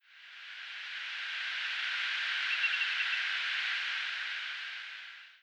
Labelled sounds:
Eurasian Whimbrel (Numenius phaeopus)
- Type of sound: flight call
- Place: Tychy Hetmańska (near Tychy), Tychy, śląskie, Poland
- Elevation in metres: 260
- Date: 2019-07-23 23:06